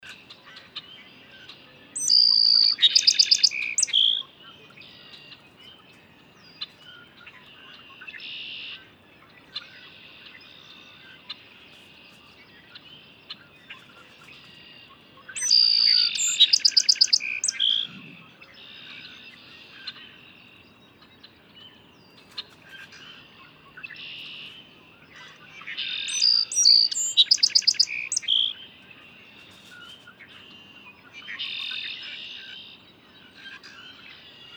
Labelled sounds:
Song Sparrow (Melospiza melodia)
- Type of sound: song
- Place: Beaver Brook Great Meadow, Hollis, Hillsborough County, New Hampshire, United States
- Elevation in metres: 60
- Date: 2021-03-27 09:30